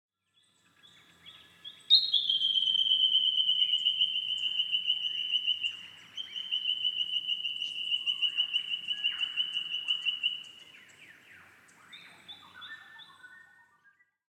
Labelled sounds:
White-throated Treecreeper (Cormobates leucophaea)
- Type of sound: song
- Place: Mummel Gulf National Park, New South Wales, Australia
- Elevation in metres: 1200
- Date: 2020-06-25 09:00